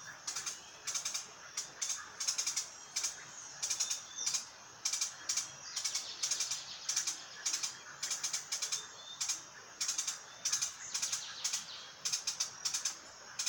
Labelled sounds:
Rufous-and-white Wren (Thryophilus rufalbus)
- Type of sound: call